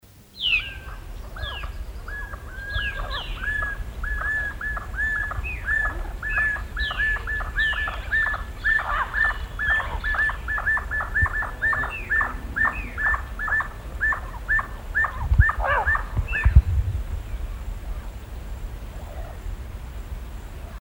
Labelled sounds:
Two-banded Puffbird (Hypnelus bicinctus)
- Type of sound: song
- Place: Finca La Pradera, Parroquia Remolinos, Municipio Puerto Lopez, Meta, Colombia
- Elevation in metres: 400
- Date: 2000-04-18